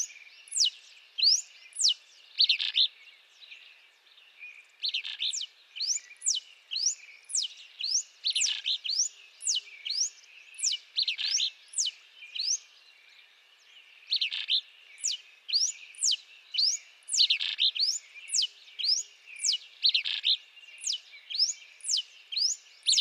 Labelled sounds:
Blue-and-yellow Tanager (Rauenia bonariensis)
- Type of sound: dawn song